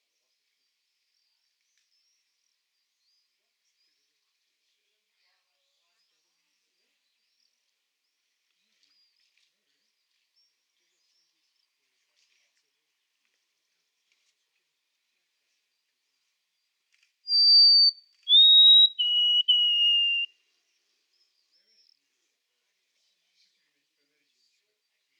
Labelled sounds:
White-throated Sparrow (Zonotrichia albicollis)
- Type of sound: song